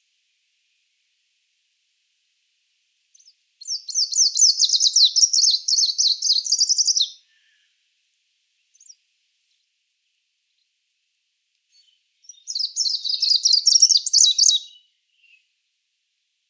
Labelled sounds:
Greenish Warbler (Phylloscopus trochiloides)